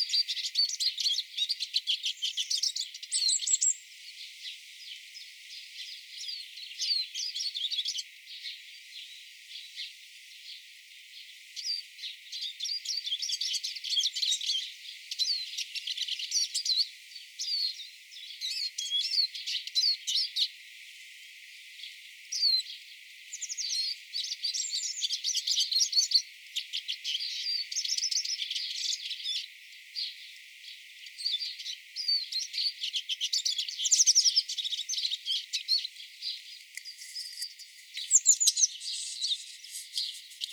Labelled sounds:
Eurasian Siskin (Spinus spinus)
- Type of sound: song